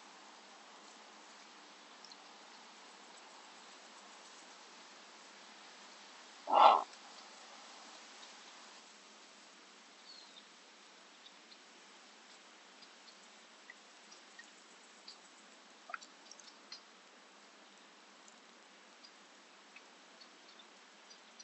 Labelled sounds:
Grey Heron (Ardea cinerea)
- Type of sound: call